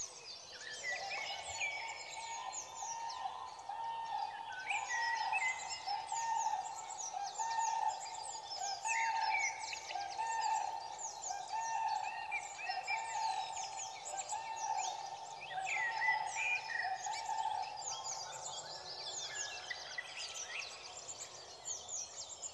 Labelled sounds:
Common Crane (Grus grus)
- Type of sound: duet
- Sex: female, male
- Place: Gmina Jeziorzany (near Blizocin), Lubartów County, Lublin Voivodeship, Poland
- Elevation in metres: 130
- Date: 2022-04-24 05:40